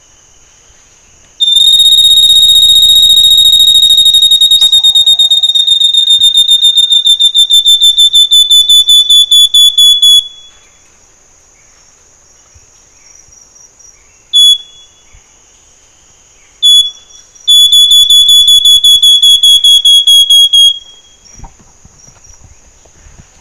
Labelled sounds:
Wing-banded Wren (Microcerculus bambla)
- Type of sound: song
- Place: Caracaraí, Roraima, Brazil
- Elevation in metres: 100
- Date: 2016-01-21 08:00